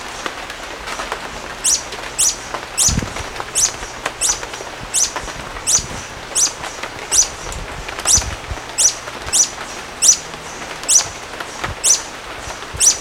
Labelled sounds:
Long-billed Hermit (Phaethornis longirostris)